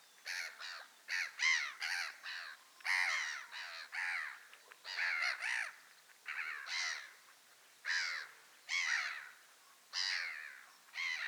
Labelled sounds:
Black-headed Gull (Chroicocephalus ridibundus)